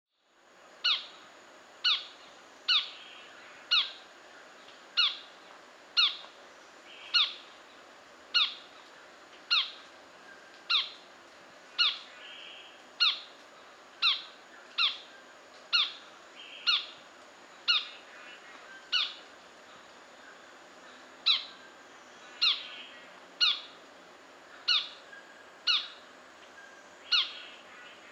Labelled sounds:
Saffron-crested Tyrant-Manakin (Neopelma chrysocephalum)
- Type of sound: call
- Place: Zanderij, Airport area, Suriname
- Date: 2014-03-14